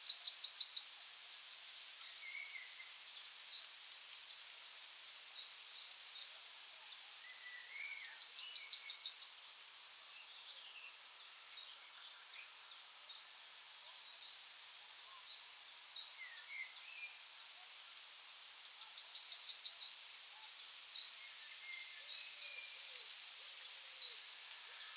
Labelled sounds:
Yellowhammer (Emberiza citrinella)
- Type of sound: song